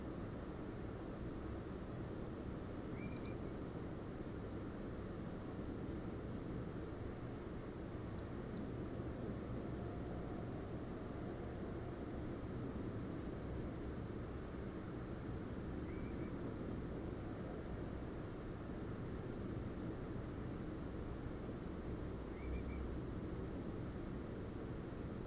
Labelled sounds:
Eurasian Whimbrel (Numenius phaeopus)
- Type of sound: nocturnal flight call
- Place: Saint-Junien, Haute-Vienne, Nouvelle-Aquitaine, France
- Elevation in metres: 220
- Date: 2022-08-18 02:41
- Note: Limicole...No idea. Thank you for your help